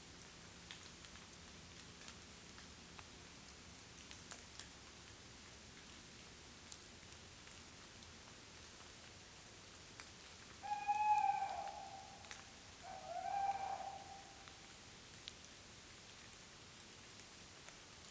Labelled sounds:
Tawny Owl (Strix aluco)